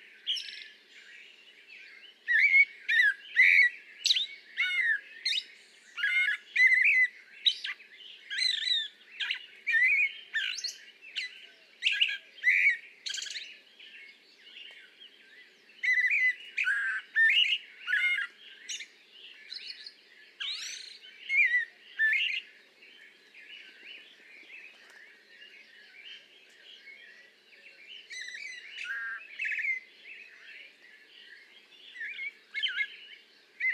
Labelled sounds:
Rufous-backed Thrush (Turdus rufopalliatus)
- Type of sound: song